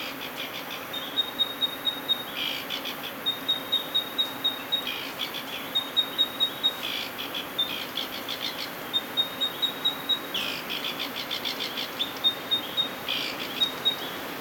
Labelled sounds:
Sharpe's Akalat (Sheppardia sharpei)
- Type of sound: alarm call